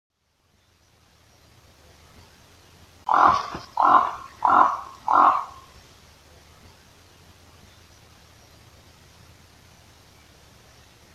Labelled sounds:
Northern Raven (Corvus corax)
- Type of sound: call, flight call
- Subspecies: laurencei
- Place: Ussoyna, Strelcha, Pazardzhik Province, Bulgaria
- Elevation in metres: 600
- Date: 2016-10-29 15:05